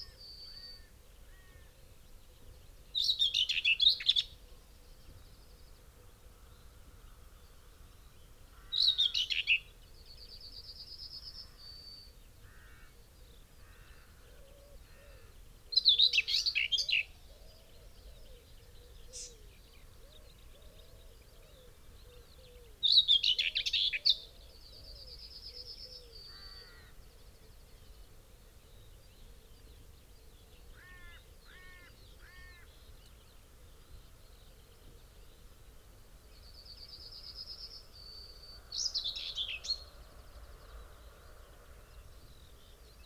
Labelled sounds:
Common Whitethroat (Curruca communis)